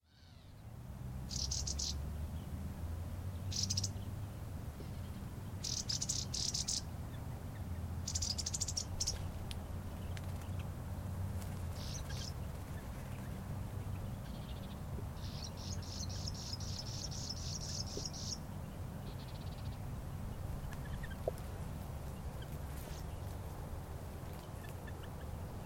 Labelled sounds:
Delicate Prinia (Prinia lepida)
- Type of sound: call
- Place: Lulu Island, Abu Dhabi, United Arab Emirates
- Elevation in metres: 0
- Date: 2015-10-23 09:00